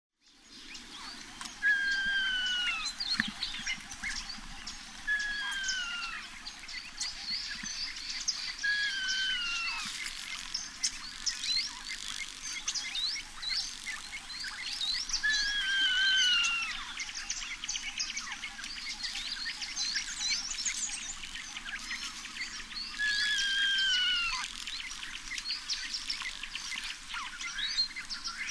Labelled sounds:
Double-spurred Spurfowl (Pternistis bicalcaratus)